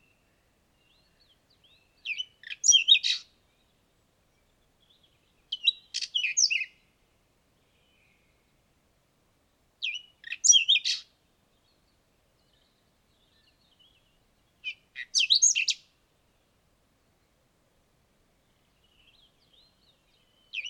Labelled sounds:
Whinchat (Saxicola rubetra)
- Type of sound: song